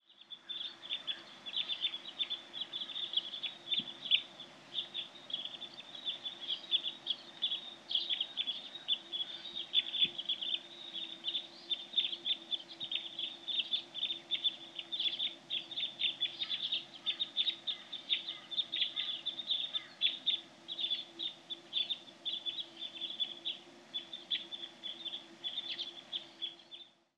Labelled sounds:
Parrot Crossbill (Loxia pytyopsittacus)
- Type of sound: flight call
- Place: Kåddis, Umeå, Västerbottens län, Sweden
- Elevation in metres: 60
- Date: 2023-09-24 08:00
- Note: SNR 42dB (ISO/ITU). Call type N21